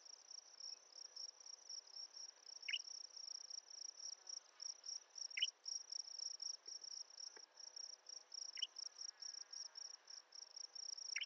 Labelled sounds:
Western Meadowlark (Sturnella neglecta)
- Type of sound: call